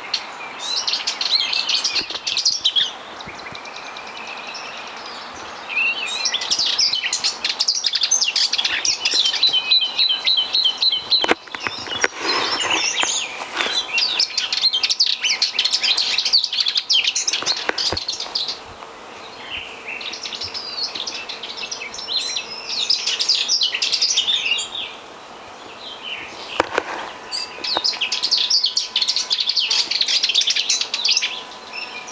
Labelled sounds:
Western Subalpine Warbler (Curruca iberiae)
- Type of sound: song